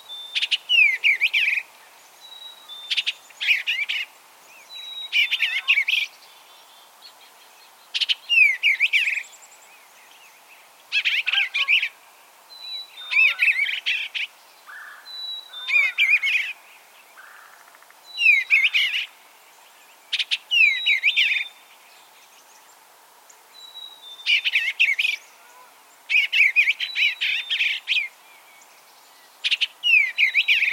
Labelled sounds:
Eastern Bluebird (Sialia sialis)
- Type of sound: song